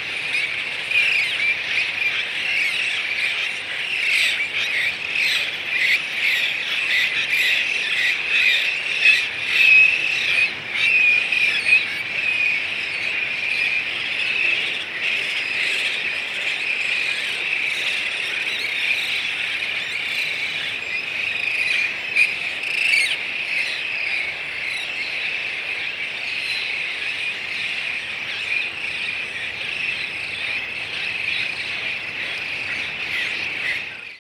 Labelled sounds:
Cassin's Auklet (Ptychoramphus aleuticus)
- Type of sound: song